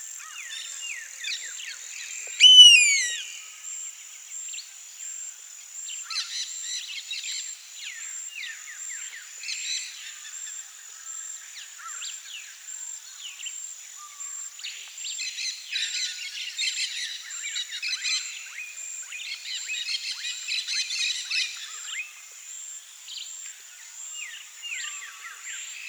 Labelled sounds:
Grey-lined Hawk (Buteo nitidus)
- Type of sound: call